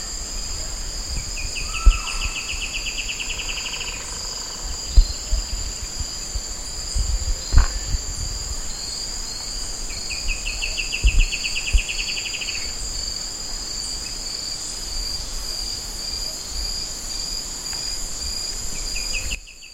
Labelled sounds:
Pygmy Antwren (Myrmotherula brachyura)
- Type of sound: song